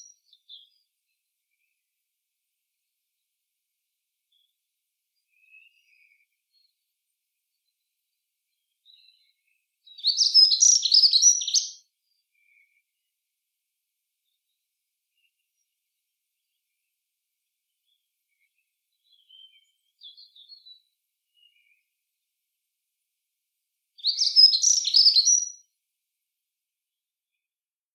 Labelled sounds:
Dunnock (Prunella modularis)
- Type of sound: song